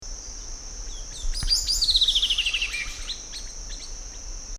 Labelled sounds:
Bridled Honeyeater (Bolemoreus frenatus)
- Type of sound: song
- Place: Mt Lewis, Atherton Tableland, Qld, Australia
- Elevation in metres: 1000